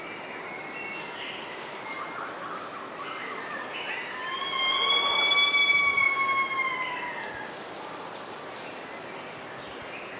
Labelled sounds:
Philippine Megapode (Megapodius cumingii)
- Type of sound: song
- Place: Manukan island, Malaysia
- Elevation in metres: 70
- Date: 2022-08-12 06:57